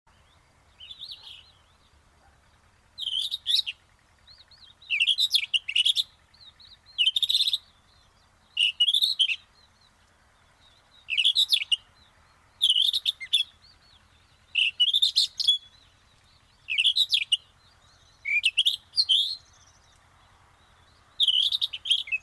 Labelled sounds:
Rufous-tailed Scrub Robin (Cercotrichas galactotes)
- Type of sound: song
- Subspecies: galactotes
- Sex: male
- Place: bollullos par del condado, huelva, andalucía, Spain
- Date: 2016-07-03
- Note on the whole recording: Parte 8 de 20. Primera parte de la sesión de canto 8 de un macho residente posado en un nogal. La segunda parte corresponde al audio XC327215 El hábitat consiste en una zona de olivos y viñas en secano